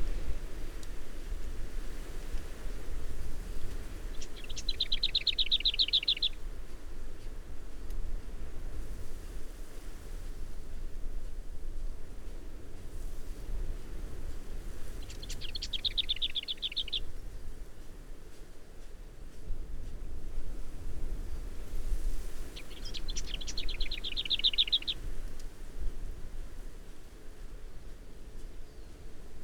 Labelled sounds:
Lesser Whitethroat (Curruca curruca)
- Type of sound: song